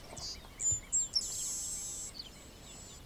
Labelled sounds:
White-browed Blackbird (Leistes superciliaris)
- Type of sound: flight call
- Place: Cañada de las Ovejas, Colón, Entre Ríos, Argentina
- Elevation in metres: 30
- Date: 2022-10-01 07:00